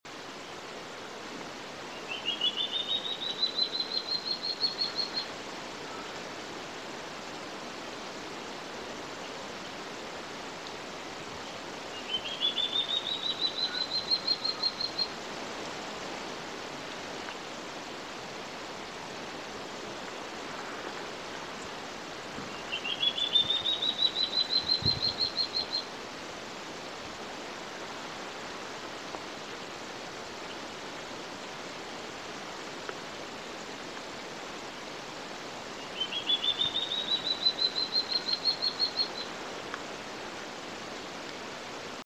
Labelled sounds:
Crescent-faced Antpitta (Grallaricula lineifrons)
- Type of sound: song
- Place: Loja: Acanamá, Ecuador
- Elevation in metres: 3000
- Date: 2010-07-30 7:15